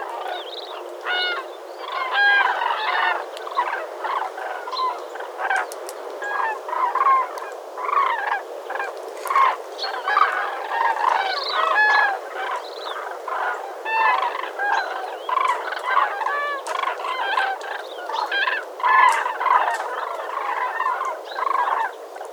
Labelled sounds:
Common Crane (Grus grus)
- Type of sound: flight call